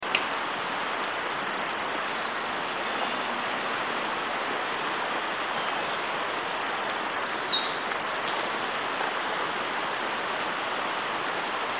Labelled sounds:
Choco Vireo (Vireo masteri)
- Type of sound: song
- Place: Mashpi Road, Pichincha, Ecuador
- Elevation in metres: 1150
- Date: 2010-07-18 11:45
- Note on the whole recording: Not sure if the 'tic' calls are from this birds. Found at this site by Dusan Brinkhuizen about a month ago, first record for Pichincha province and a good range-extension southwards